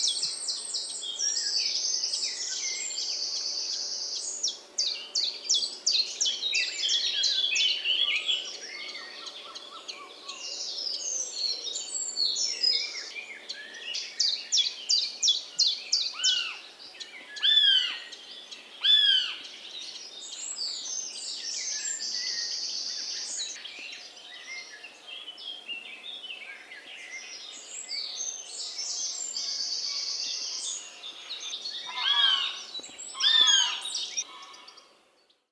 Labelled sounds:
Northern Goshawk (Accipiter gentilis)
- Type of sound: call